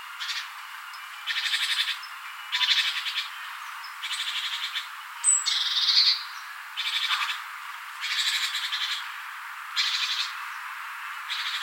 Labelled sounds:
Great Tit (Parus major)
- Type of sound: alarm call